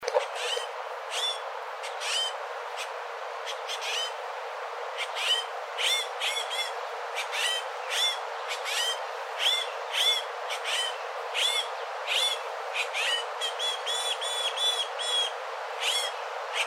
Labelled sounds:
Northern Mountain Cacique (Cacicus leucoramphus)
- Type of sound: call
- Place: Pariahuanca, below town near bridge, Junin dept., Peru
- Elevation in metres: 1900
- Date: 2010-03-24 09:30
- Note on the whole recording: Natural vocalizations from a group, probably disturbed by my presence, perched about 4m up in small trees at valley edge where there was dense understory in deciduous montane woodland. Plumage type was not noted (probably not seen well), but this locality is only a few km from (nearly in sight of) where XC171777 was made